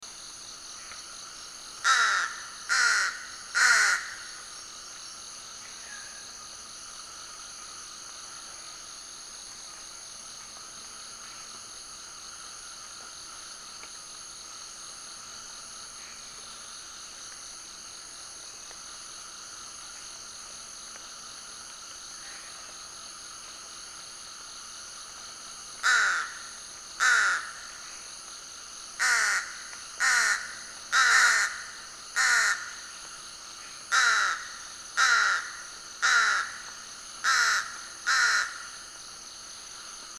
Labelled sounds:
Slender-billed Crow (Corvus enca)
- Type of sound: call
- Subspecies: compilator
- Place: Pahang; Deerland, Malaysia
- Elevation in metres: 35
- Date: 2009-11-14 07:10
- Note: Same birds as on XC96122 - mainly one individual calling on this cut. Note that taxa presently included in Corvus enca probably represent at least 4-5 species